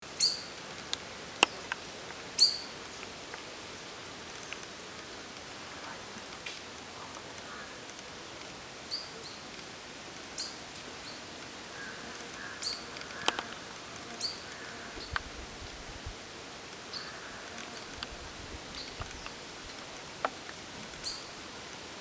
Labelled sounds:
Forest Wagtail (Dendronanthus indicus)
- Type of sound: call
- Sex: female, male
- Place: Yeoor hills, Thane, Maharashtra, India
- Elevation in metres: 90
- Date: 2014-12-07 12:56